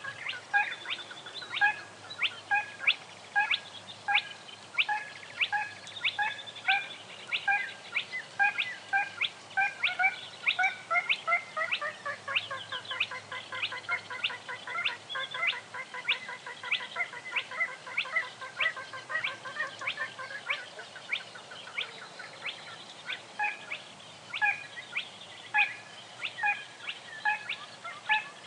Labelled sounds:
Little Crake (Zapornia parva)
- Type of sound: song